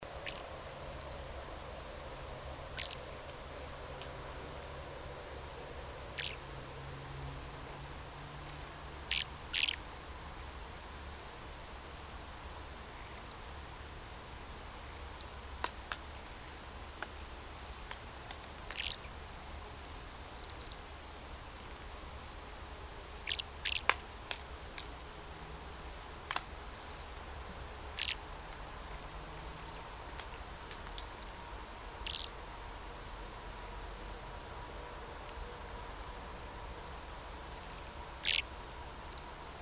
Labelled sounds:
Bohemian Waxwing (Bombycilla garrulus)
- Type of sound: song
- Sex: female, male
- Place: Nieporęt (near Białobrzegi), Legionowo County, Mazowieckie, Poland
- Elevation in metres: 80
- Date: 2012-11-26 12:30
- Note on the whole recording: song or subsong with trilling